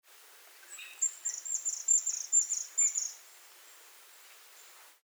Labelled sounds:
Black-capped Tyrannulet (Phyllomyias nigrocapillus)
- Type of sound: song
- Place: Reserva Rio Blanco, Aguas de Manizales, Manizales, Colombia
- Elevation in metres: 2600
- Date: 2017-02-05 07:34